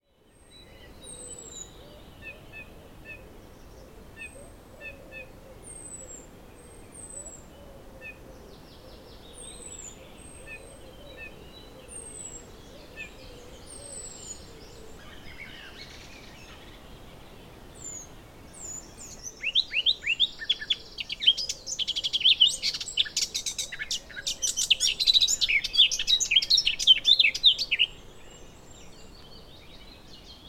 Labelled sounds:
Eurasian Blackcap (Sylvia atricapilla)
- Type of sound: mimicry/imitation, song
- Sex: male
- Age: adult
- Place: Drumawill, Fermanagh and Omagh, Northern Ireland, United Kingdom
- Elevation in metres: 50
- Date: 2022-05-17 07:30
- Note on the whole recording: This recording features a male Blackcap that frequently mimicked a Blackbird. The Blackbird can be heard singing in the background and the notes that it produces are those mimicked by the Blackcap. The interesting point is that the Blackcap is mimicking the Blackbird in 'real time', although it could also know the Blackbird's song from memory. The full recording exceeded 40 minutes, during which the Blackcap copied the Blackbird several times. The recorder was left near the Blackcap. I was not there to watch the bird. Perhaps a Robin approached the device because the opening high-pitched ‘seeh’ calls are, to my ears, like a Robin. You can hear them at 0:01, 0:05, 0:07, 0:09, 0:12, 0:14 and occasionally later, such as at 0:45. Another sound is more intriguing – a Bullfinch? This call can be heard at 0:02 (three times in quick succession), 0:04 (twice) and later, such as at 0:10. Or is this the Blackcap? In other words, the Blackcap is responsible for all the sound on the clip. Blackcap song-bursts typically last around five or six seconds and build in volume to a peak before ending in a few clearer, more fluty (or musical) notes. There are several typical song-bursts in the clip and some have the Blackbird mimicry at the start, such as 0:46, 0:55, 1:02 and 1:09. The mimicry is seamless and is woven into the opening of the Blackcap's song-burst. On a handful of occasions the Blackcap also inserted Blackbird mimicry among a more rambling burst. Blackcaps also utter long, sustained bursts that can exceed a minute or more of continuous sound. Stephen Hewitt, BTO, reckons that the long bursts are connected to mate attraction (the long bursts are ecstatic, almost breathless), whereas the short bursts indicate that the singing male has a mate and (probably) that a nest has been constructed and a breeding attempt is underway. The same explanation is contained in THE HANDBOOK OF BRITISH BIRDS (1940, Witherby et al.). On page 80 of vol. 2, the text reads: 'fullest song, best heard early in the season, is ... more intense, varied and sustained (10-30 seconds or more) and, at best, of striking richness and beauty, usually beginning with rich warbling and bursting out into much louder finish. Song frequently mimetic. (Howard emphasises deterioration of song after arrival of female; during actual display it consists mainly of high-pitched squealing and mimickry).' Examples of long song-bursts are at 0:18 (ten seconds duration) and 0:31 (14 seconds duration). Also on the clip are GOLDCREST 0:28 and WILLOW WARBLER 0:08 and 0:29